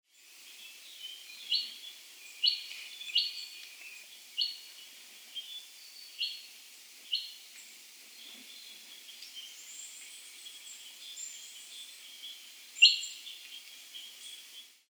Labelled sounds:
Choco Tyrannulet (Zimmerius albigularis)
- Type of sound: call
- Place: Reserva Las Tangaras, Mindo, Pichincha, Ecuador
- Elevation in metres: 1400
- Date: 2013-12-14 06:58